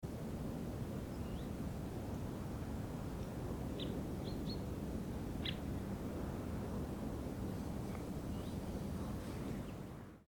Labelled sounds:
Eurasian Three-toed Woodpecker (Picoides tridactylus)
- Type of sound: flight call
- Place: Helsinki, Santahamina, Finland
- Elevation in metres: 10
- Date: 2020-10-20 09:36